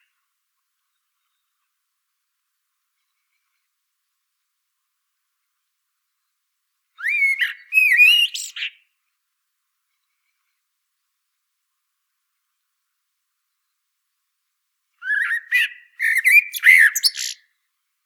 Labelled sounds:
Common Blackbird (Turdus merula)
- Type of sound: song